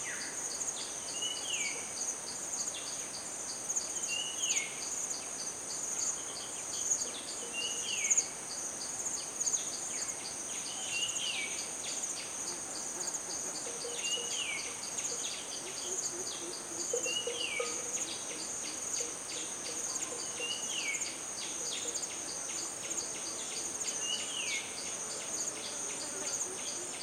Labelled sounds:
Puff-throated Babbler (Pellorneum ruficeps)
- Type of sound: call